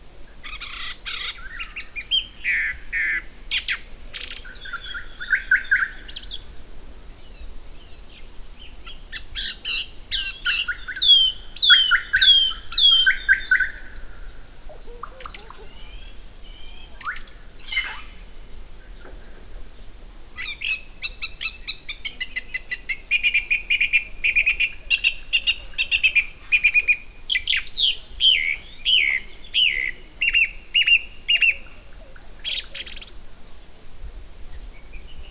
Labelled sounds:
Song Thrush (Turdus philomelos)
- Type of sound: song
- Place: Oban, Southland District, Southland, New Zealand
- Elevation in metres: 20
- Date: 2012-01-14 17:30